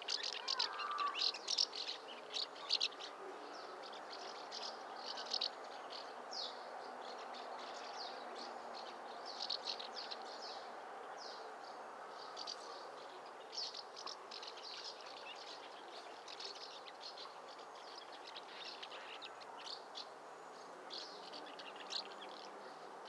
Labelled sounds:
Common House Martin (Delichon urbicum)
- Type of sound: flight call